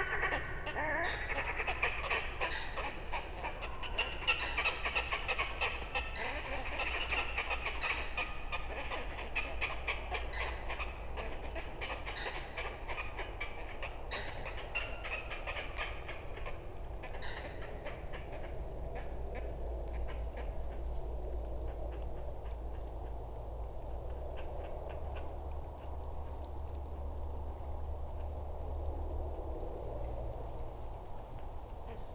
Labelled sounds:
Red-necked Grebe (Podiceps grisegena)
- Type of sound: song